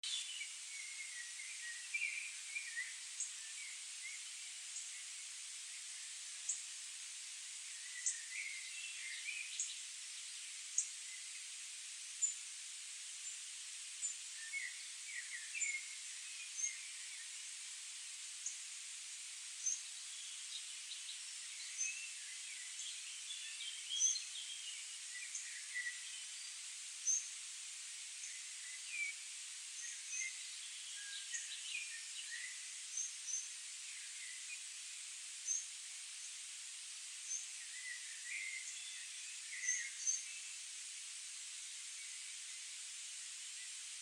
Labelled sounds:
Hawfinch (Coccothraustes coccothraustes)
- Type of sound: call
- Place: Augsburg, Hugenotten Weg -7brusta.nihol, Germany
- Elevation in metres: 500
- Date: 2017-05-17 05:00
- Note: in mixed forest -- sound was trapped -habi-{cree}